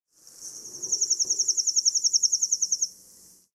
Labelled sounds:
Mouse-colored Penduline Tit (Anthoscopus musculus)
- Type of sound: song
- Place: Awash National Park, Ethiopia
- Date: 2015-12-05 16:00